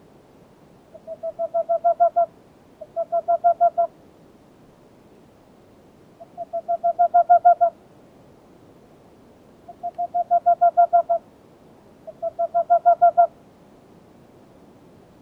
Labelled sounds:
Boreal Owl (Aegolius funereus)
- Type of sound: song